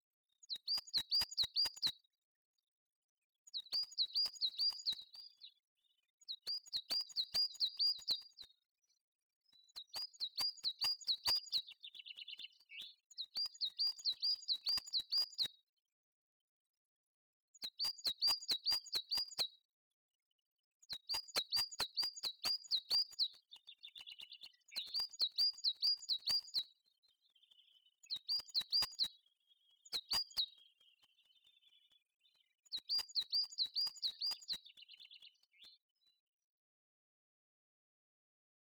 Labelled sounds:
Coal Tit (Periparus ater)
- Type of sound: song